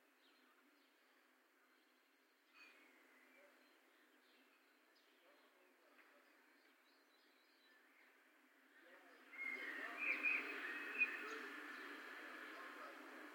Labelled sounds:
Common Blackbird (Turdus merula)